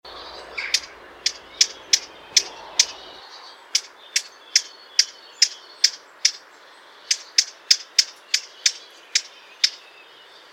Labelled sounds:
Eurasian Blackcap (Sylvia atricapilla)
- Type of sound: call
- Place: Geel, Antwerpen, Vlaanderen, Belgium
- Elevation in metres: 20
- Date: 2020-04-27 13:40